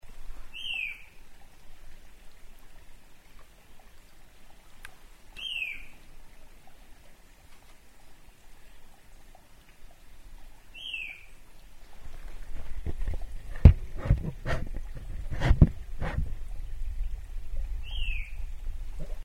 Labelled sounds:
Ocellated Tapaculo (Acropternis orthonyx)
- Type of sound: song
- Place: Ventanas Peak Road, Jardin, Antioquia, W Andes, Colombia
- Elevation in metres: 2700
- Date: 2011-08-03 9:50